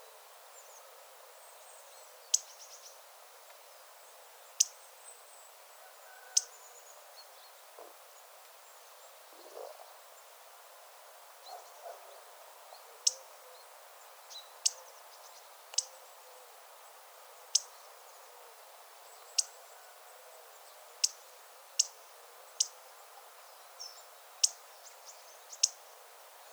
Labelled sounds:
Common Grasshopper Warbler (Locustella naevia)
- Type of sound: alarm call